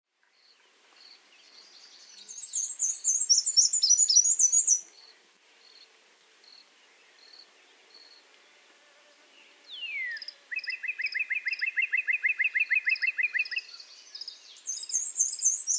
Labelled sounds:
Black-and-white Warbler (Mniotilta varia)
- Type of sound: song
- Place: Godmanchester, Le Haut-Saint-Laurent, Québec, Canada
- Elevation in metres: 100
- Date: 2016-06-05 05:39
- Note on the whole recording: Singing from small trees at forest edge. Habitat: shrubland, mature deciduous forest, field